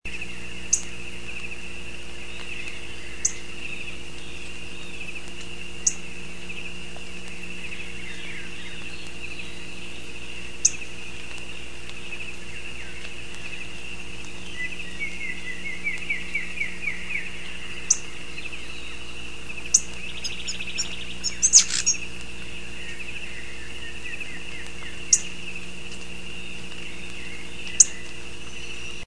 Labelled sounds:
Grey Pileated Finch (Coryphospingus pileatus)
- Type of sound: call
- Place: Araripe National Forest, Crato, Ceará State, Brazil
- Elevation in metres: 750
- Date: 2005-12-27